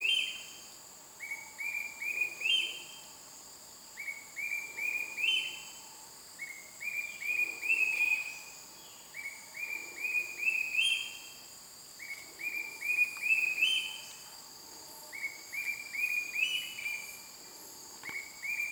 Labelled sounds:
Bright-rumped Attila (Attila spadiceus)
- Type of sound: song
- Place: San José de Payamino, Loreto, Orellana, Ecuador
- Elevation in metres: 300
- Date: 2019-05-18 09:00